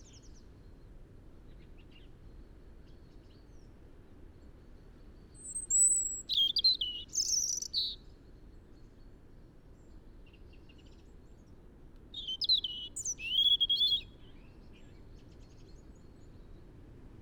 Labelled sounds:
European Robin (Erithacus rubecula)
- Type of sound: song